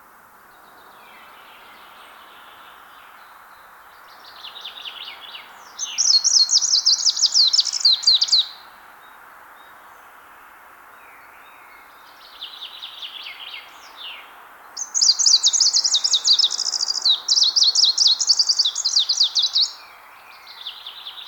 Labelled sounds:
Greenish Warbler (Phylloscopus trochiloides)
- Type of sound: song